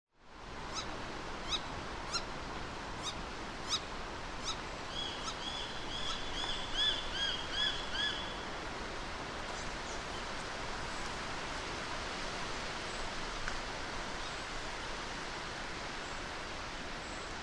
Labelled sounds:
Collared Sparrowhawk (Accipiter cirrocephalus)
- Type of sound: call
- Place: Waterfall Creek State Reserve, Bruny, Tasmania, Australia
- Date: 2023-10-31 09:00